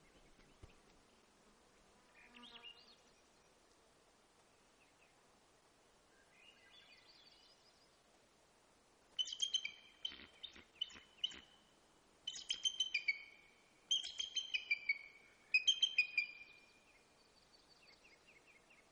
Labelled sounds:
Bald Eagle (Haliaeetus leucocephalus)
- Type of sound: call
- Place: Florence Creek Lake, Alaska, United States
- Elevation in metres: 255
- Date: 2018-06-21